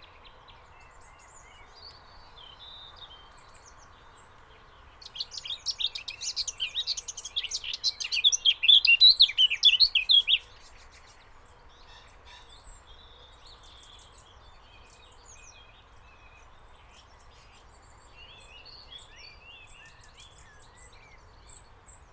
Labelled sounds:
Eurasian Blackcap (Sylvia atricapilla)
- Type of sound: song